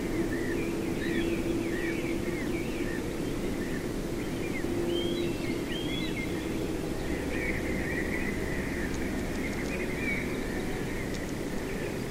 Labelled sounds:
Ural Owl (Strix uralensis)